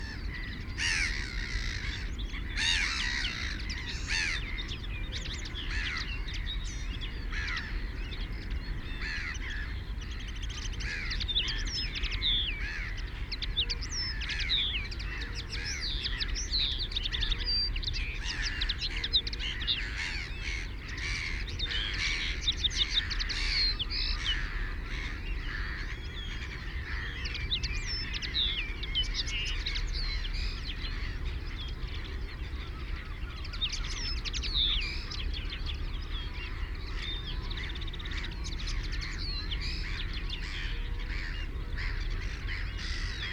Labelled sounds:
Common Linnet (Linaria cannabina)
- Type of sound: call, flight call, song
- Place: Suffolk Coastal District, Suffolk, England, United Kingdom
- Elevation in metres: 0
- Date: 2005-04-29 07:33